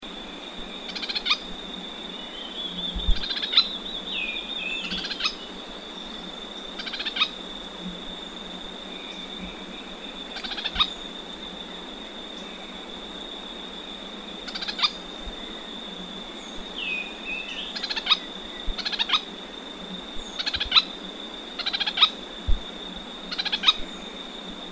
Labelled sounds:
Rufous-capped Spinetail (Synallaxis ruficapilla)
- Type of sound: song
- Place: Monte Alegre, Telêmaco Borba, Paraná, Brazil
- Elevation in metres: 850
- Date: 2011-10-14 07:00
- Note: FNJV 29471 - Casa da Floresta